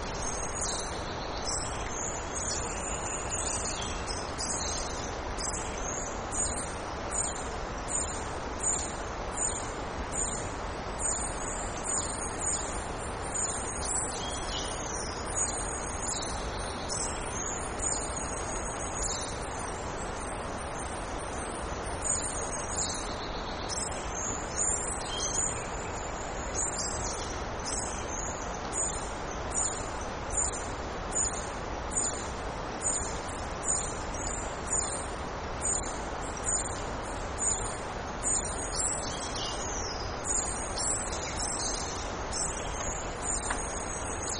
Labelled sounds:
Ochre-breasted Tanager (Chlorothraupis stolzmanni)